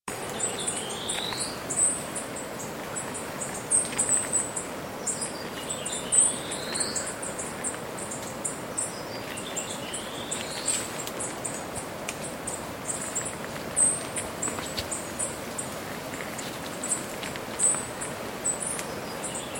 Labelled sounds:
Grey-capped Hemispingus (Kleinothraupis reyi)
- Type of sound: call
- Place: La Mucuy, Sierra Nevada NP, Merida, Venezuela
- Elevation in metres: 1700
- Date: 2006-06-14 00:00
- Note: With White-fronted Whitestart and Russet-crowned Warbler